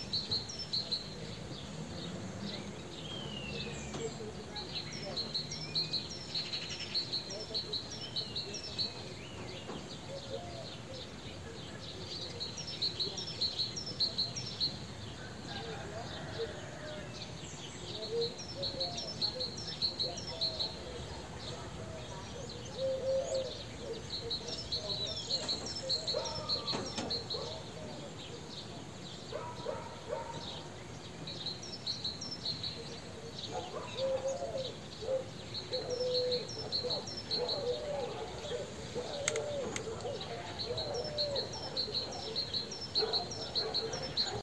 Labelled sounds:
Great Tit (Parus major)